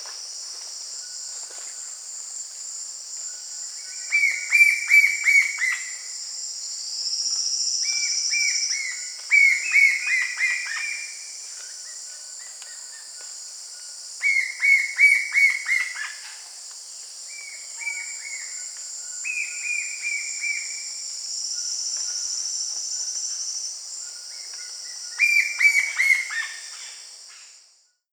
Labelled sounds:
Cream-colored Woodpecker (Celeus flavus)
- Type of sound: song